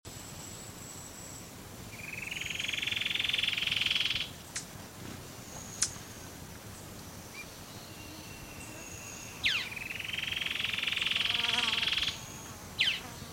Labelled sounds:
Cherrie's Antwren (Myrmotherula cherriei)
- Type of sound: song
- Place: San Carlos del Rio Negro, Amazonas, Venezuela
- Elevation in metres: 119
- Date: 1985-04-22
- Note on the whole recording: male's trill and female's chew. score for 'chew'